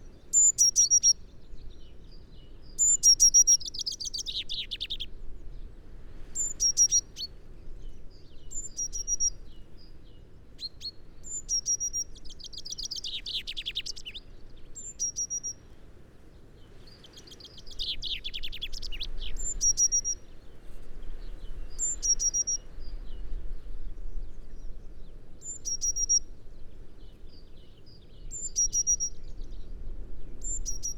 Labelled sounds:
Eurasian Blue Tit (Cyanistes caeruleus)
- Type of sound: call